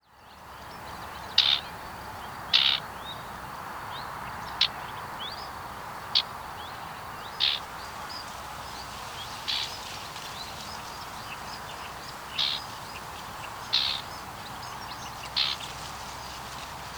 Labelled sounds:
Marsh Warbler (Acrocephalus palustris)
- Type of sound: call
- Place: Gemeinde Koblach (near Koblach), Feldkirch, Vorarlberg, Austria
- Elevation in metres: 420
- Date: 2021-06-12 08:30
- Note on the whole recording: probably the same individual as in XC656137 and XC656138